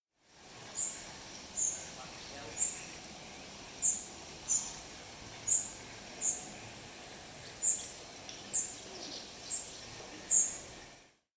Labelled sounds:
Spotted Flycatcher (Muscicapa striata)
- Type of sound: call
- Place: Costa del Sol (near Benahavís), Málaga, Andalucía, Spain
- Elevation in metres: 80
- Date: 2022-05-19 15:30